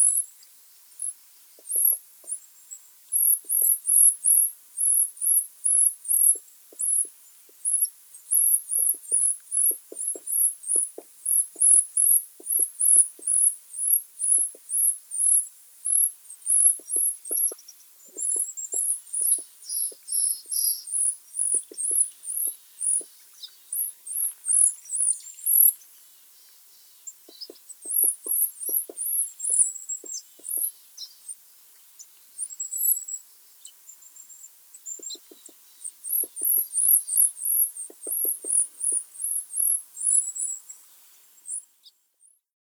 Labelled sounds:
Willow Tit (Poecile montanus)
- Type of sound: call